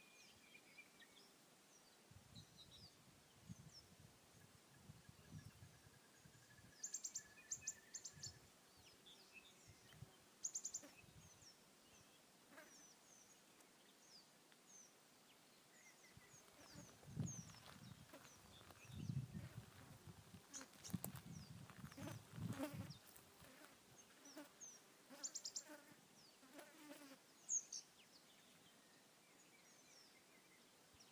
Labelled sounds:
Slaty-backed Thornbill (Acanthiza robustirostris)
- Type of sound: song